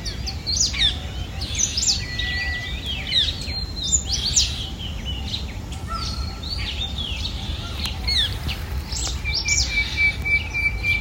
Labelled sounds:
Tytler's Leaf Warbler (Phylloscopus tytleri)
- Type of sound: song